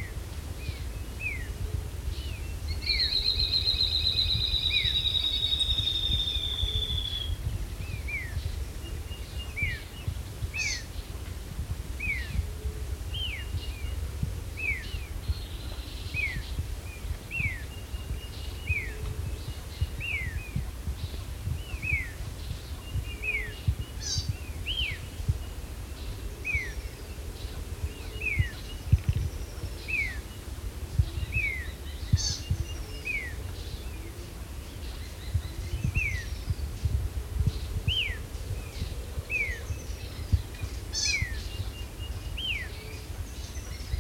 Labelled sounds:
Santa Marta Bush Tyrant (Myiotheretes pernix)
- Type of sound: dawn song